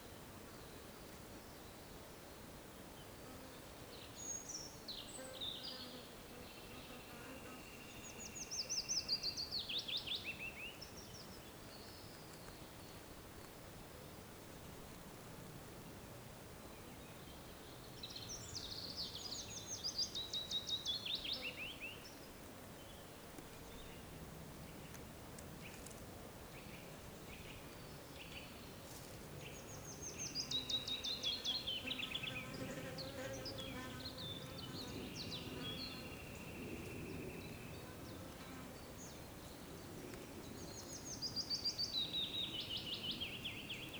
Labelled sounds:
Willow Warbler (Phylloscopus trochilus)
- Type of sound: song